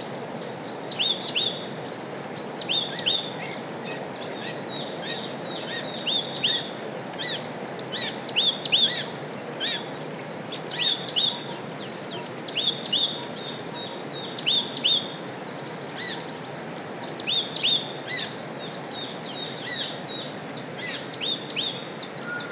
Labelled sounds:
Green Shrike-babbler (Pteruthius xanthochlorus)